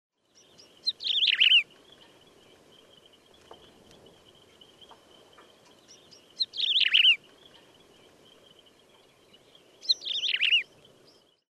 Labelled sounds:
Levaillant's Cisticola (Cisticola tinniens)